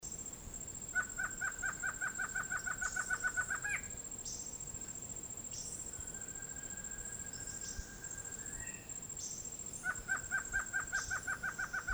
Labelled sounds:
Black-crowned Antshrike (Thamnophilus atrinucha)
- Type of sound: song
- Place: 17km NW Pedro Vicente Maldonado, Pichincha, Ecuador
- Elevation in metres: 370
- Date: 1997-07-16 09:30
- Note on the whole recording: Countersinging birds (male and silent female in foreground) of pair. Male was observed gleaning large insect from underside of a dead Cecropia leaf (flying up to it from underneath). Dense understory in second growth. Natural